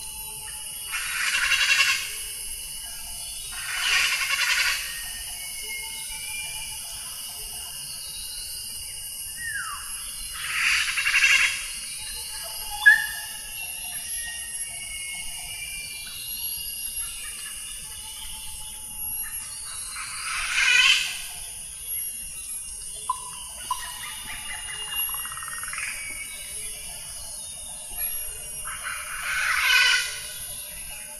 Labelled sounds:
Malayan Black Magpie (Platysmurus leucopterus)
- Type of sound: call, song
- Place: Taman Negara, Pahang, Malaysia
- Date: 2010-06-12 08:40
- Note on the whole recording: Adult low in canopy along Jenut Muda trail (marker JM27), showing extremely well. The bird was in a near-horizontal position, vibrating/pumping its body when calling. Four different calls in this recording; the softer clucks and croaks are also made by the magpie